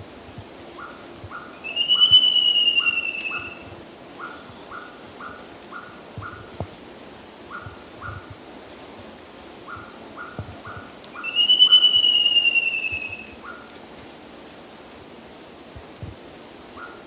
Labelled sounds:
Slaty-crowned Antpitta (Grallaricula nana)